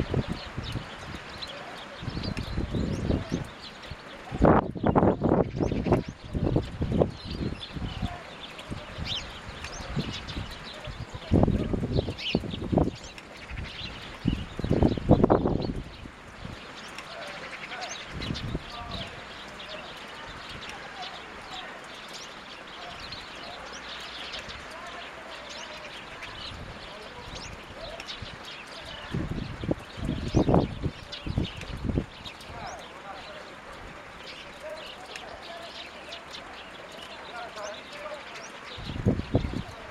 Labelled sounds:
House Sparrow (Passer domesticus)
- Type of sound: call